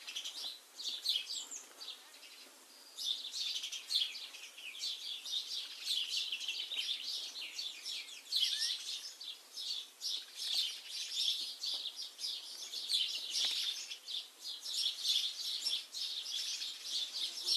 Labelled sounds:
House Sparrow (Passer domesticus)